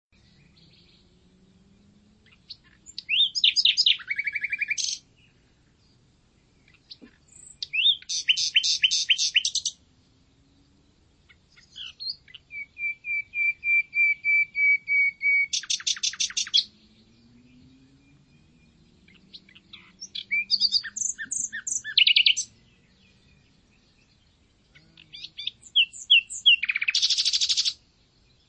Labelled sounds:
Common Nightingale (Luscinia megarhynchos)
- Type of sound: song
- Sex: male
- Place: İstanbul - Sarıyer - Emirgan İstinye, Turkey
- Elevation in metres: 80
- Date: 2017-03-02 00:30